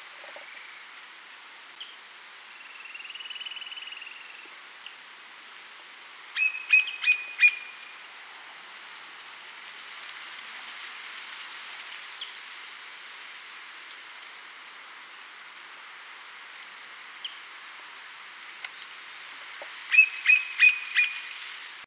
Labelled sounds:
Ochre-backed Woodpecker (Celeus ochraceus)
- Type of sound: song